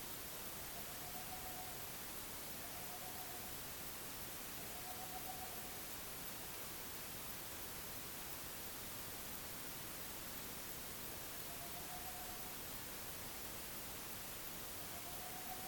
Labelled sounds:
Boreal Owl (Aegolius funereus)